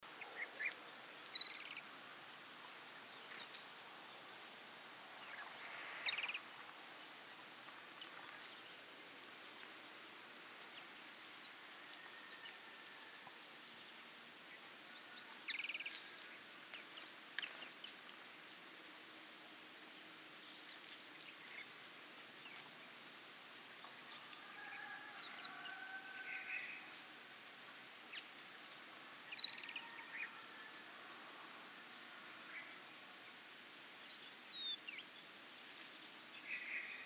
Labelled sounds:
Abyssinian White-eye (Zosterops abyssinicus)
- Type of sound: call
- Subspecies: arabs
- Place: Al Soudah Creek, السودة, Abha, Aseer Province, Saudi Arabia
- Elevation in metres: 2500
- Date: 2021-12-03 07:47